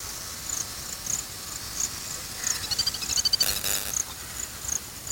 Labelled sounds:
Little Grebe (Tachybaptus ruficollis)
- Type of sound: call, song
- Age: adult
- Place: Nallambakkam, Kanchipuram, Tamil Nadu, India
- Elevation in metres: 40
- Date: 2020-09-20 09:00